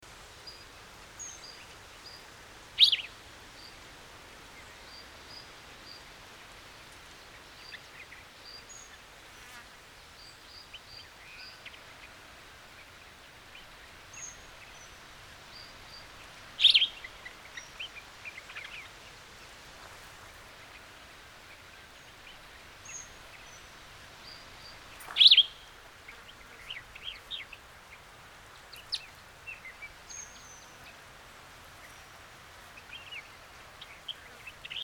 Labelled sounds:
Sombre Greenbul (Andropadus importunus)
- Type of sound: call
- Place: Lotri Bay, Siavonga, Southern Province, Zambia
- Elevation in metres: 500
- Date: 2023-05-21